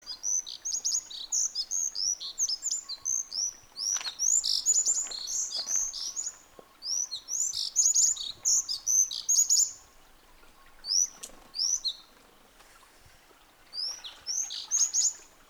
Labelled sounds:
Plumbeous Water Redstart (Phoenicurus fuliginosus)
- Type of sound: song
- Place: Huang Sha, (near He Cun, Wuyuan) Jiangxi, China
- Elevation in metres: 190
- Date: 2010-10-03 07:00
- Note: The bird singing was in female plumage, and involved in a chase with another female-plumged bird. Singing from roof of house in village